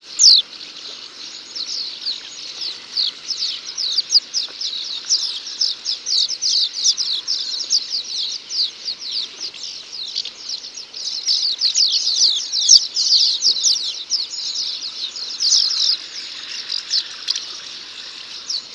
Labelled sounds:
Common House Martin (Delichon urbicum)
- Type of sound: song
- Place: PN de Monfrague, Extremadura, Spain
- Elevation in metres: 280
- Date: 2013-04-04 11:28
- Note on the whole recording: Call from a big feeding flock